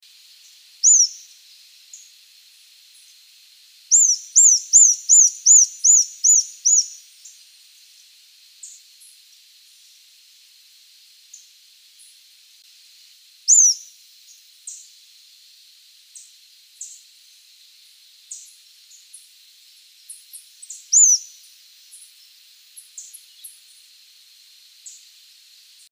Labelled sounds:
White-fronted Tyrannulet (Phyllomyias zeledoni)
- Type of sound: call, song
- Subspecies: viridiceps
- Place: Henri Pittier NP, Aragua, Venezuela
- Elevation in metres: 1100
- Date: 2009-03-04